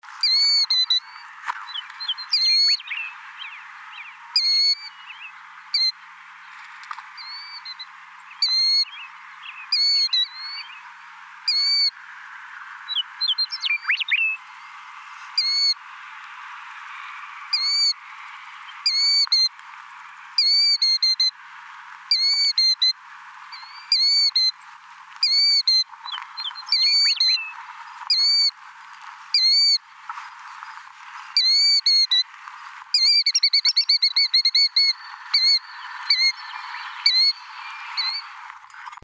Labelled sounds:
Killdeer (Charadrius vociferus)
- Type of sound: alarm call, call
- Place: Sundance, Crook, Wyoming, United States
- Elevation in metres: 1800
- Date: 2013-05-27 10:30